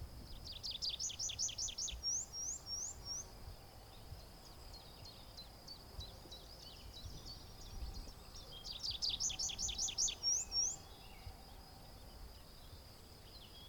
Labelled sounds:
Tree Pipit (Anthus trivialis)
- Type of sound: song